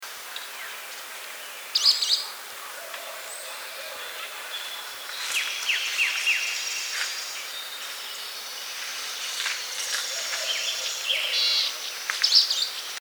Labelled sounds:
Northern Tufted Flycatcher (Mitrephanes phaeocercus)
- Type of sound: call
- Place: Reserva Ecológica Sierra de San Juan--La Noria, Nayarit, Mexico
- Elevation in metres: 1600
- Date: 2015-04-10 08:23